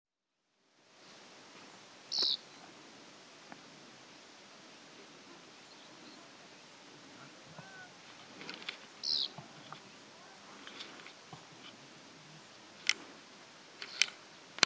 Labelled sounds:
Eurasian Skylark (Alauda arvensis)
- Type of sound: call
- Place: Hanle, India
- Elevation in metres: 4300
- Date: 2021-08-22 17:11